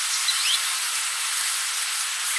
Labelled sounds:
Thick-billed Kingbird (Tyrannus crassirostris)
- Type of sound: call
- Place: Bill Williams River National Wildlife Refuge, Mohave/La Paz County, Arizona, United States
- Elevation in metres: 170
- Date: 2015-07-16 06:30